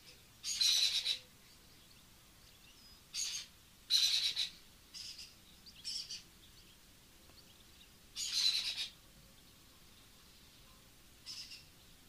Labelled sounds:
Lesser Kestrel (Falco naumanni)